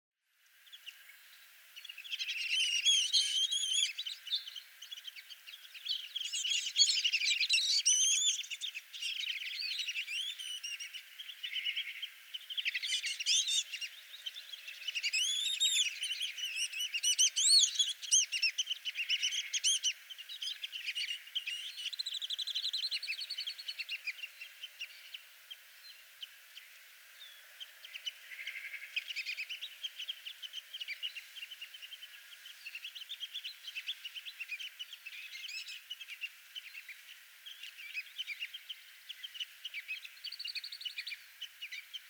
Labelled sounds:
Pygmy Nuthatch (Sitta pygmaea)
- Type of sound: call
- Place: Meadow Information Center, Laguna Mountains, California, United States
- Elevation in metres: 1700
- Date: 2011-06-10 10:39
- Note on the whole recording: several from a flock